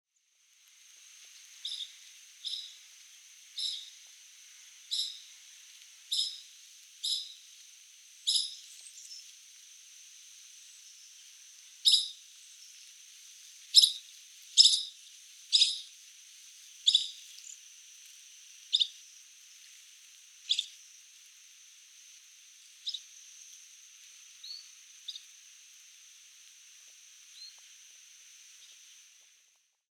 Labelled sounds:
Pied Kingfisher (Ceryle rudis)
- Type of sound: flight call
- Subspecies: insignis
- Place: Cape Nanhui, China
- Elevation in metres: 0
- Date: 2020-09-27 10:30